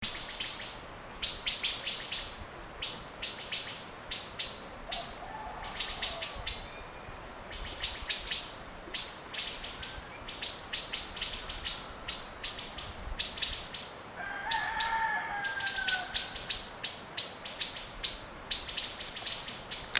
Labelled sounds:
Wood Thrush (Hylocichla mustelina)
- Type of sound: song
- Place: Guanaja, Roland´s Garden Guesthouse, Honduras
- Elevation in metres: 70
- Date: 2016-11-22 06:00